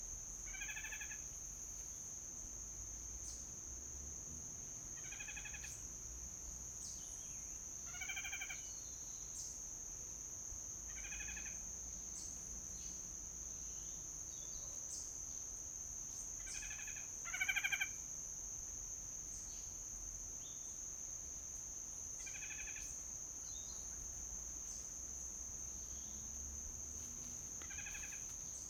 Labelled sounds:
Santa Marta Foliage-gleaner (Clibanornis rufipectus)
- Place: Minca, Santa Marta Mountains, Magdalena, Colombia
- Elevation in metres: 750
- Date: 2019-11-09 10:00